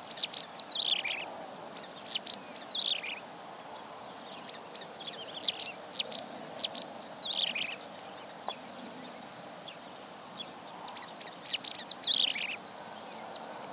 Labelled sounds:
Levaillant's Cisticola (Cisticola tinniens)
- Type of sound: song